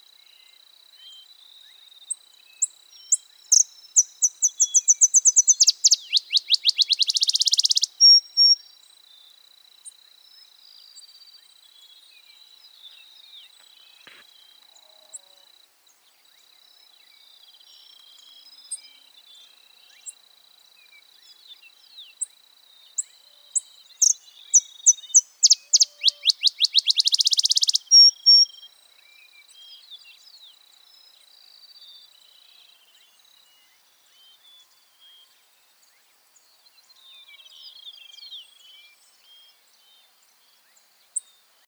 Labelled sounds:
Botteri's Sparrow (Peucaea botterii)
- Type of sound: song